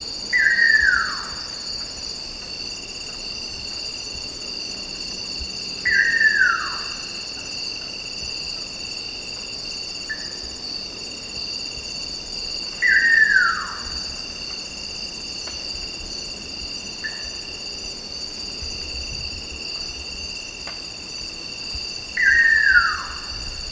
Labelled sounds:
Great Eared Nightjar (Lyncornis macrotis)
- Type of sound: song
- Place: Subic Bay, Morong, Bataan, Central Luzon, Philippines
- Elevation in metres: 100
- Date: 2013-02-27 20:38